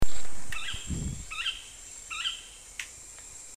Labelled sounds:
Beautiful Woodpecker (Melanerpes pulcher)
- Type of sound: call
- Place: El Paujil ProAves reserve, Colombia
- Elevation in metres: 250